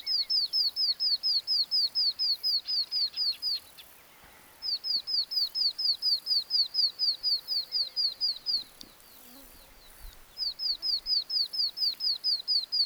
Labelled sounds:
Rufous-eared Warbler (Malcorus pectoralis)
- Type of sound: call